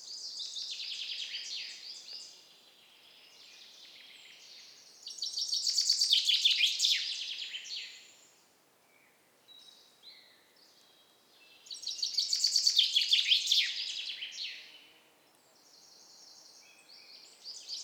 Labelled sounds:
Common Chaffinch (Fringilla coelebs)
- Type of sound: song